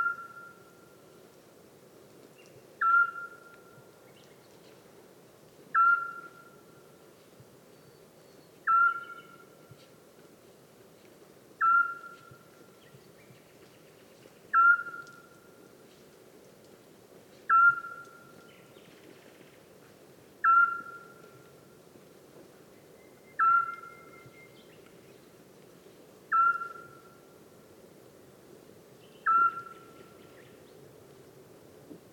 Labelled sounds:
Eurasian Scops Owl (Otus scops)